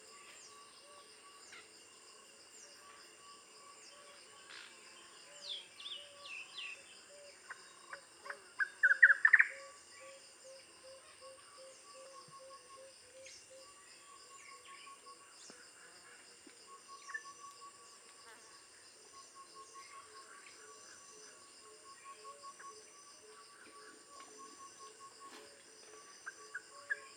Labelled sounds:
Western Nicator (Nicator chloris)
- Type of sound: song